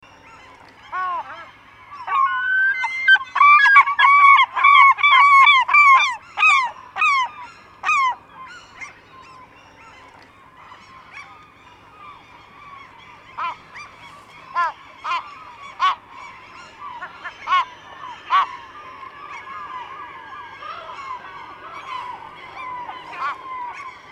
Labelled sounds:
Glaucous Gull (Larus hyperboreus)
- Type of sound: call
- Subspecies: barrovianus
- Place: Nome City Dump, Nome Census Area, Alaska, United States
- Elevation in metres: 50
- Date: 2013-05-25 10:00
- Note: natural vocalizations; long call from a pair of adults and then some single note calls from one of the pair. This pair was one of about 80 birds in a flock at the dump